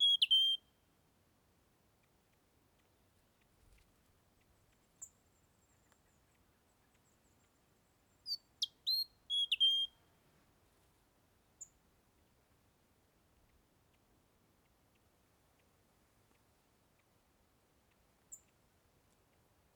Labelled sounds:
Western Bristlebird (Dasyornis longirostris)
- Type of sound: song